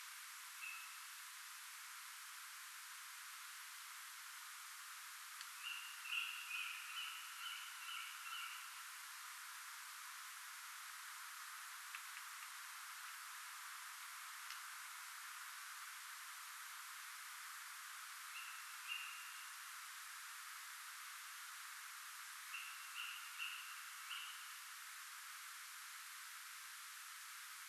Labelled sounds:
Northern Goshawk (Accipiter gentilis)
- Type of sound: call
- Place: Stadtwald Augsburg, WEST OF LANGES GERÄUMT, Germany
- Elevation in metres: 500
- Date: 2015-08-13 20:30